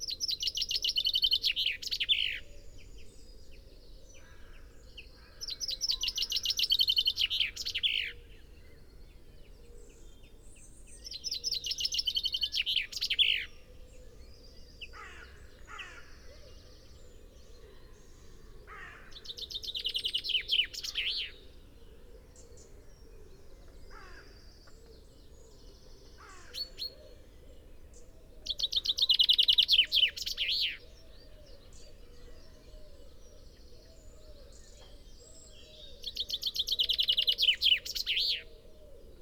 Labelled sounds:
Common Chaffinch (Fringilla coelebs)
- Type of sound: song